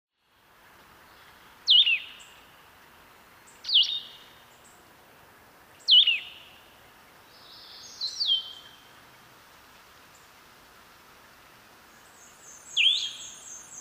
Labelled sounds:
Blue-headed Vireo (Vireo solitarius)
- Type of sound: song
- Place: Road 2182, Nicolet National Forest (north of Argonne), Wisconsin, United States
- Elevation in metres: 500
- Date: 2011-05-24 07:37